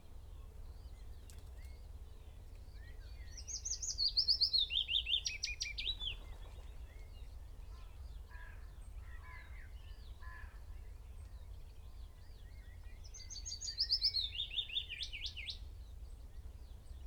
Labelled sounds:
Willow Warbler (Phylloscopus trochilus)
- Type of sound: song